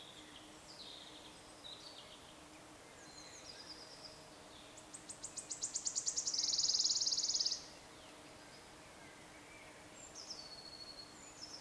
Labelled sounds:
Wood Warbler (Phylloscopus sibilatrix)
- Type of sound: song